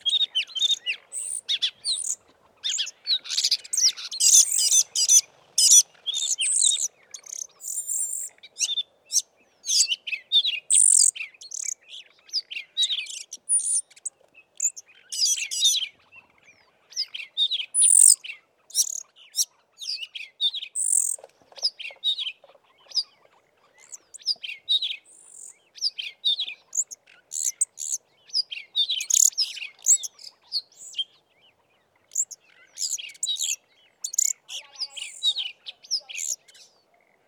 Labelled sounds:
Fiscal Flycatcher (Melaenornis silens)
- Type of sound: song
- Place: Makana Local Municipality (near Makhanda), Western District, Eastern Cape, South Africa
- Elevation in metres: 190
- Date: 2022-06-05 08:00